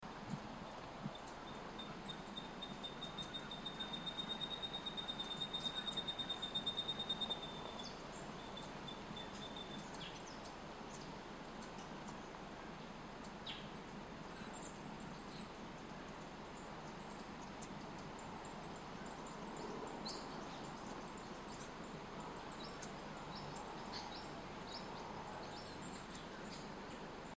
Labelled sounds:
Eastern Spinebill (Acanthorhynchus tenuirostris)
- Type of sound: call
- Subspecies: tenuirostris
- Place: Ironbark Basin, Point addis, Victoria, Australia
- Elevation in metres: 100
- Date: 2017-07-08 07:00
- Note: Several birds calling in ironbark forest